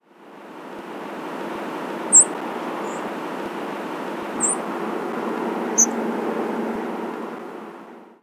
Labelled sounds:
White-crowned Sparrow (Zonotrichia leucophrys)
- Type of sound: call
- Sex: male
- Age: adult
- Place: Ragged Point, San Luis Obispo County, California, United States
- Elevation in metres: 10
- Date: 2022-01-14 11:19